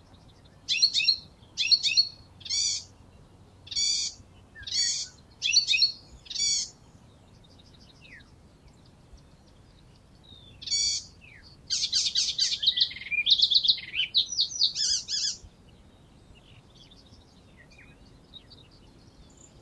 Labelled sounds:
Icterine Warbler (Hippolais icterina)
- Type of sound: song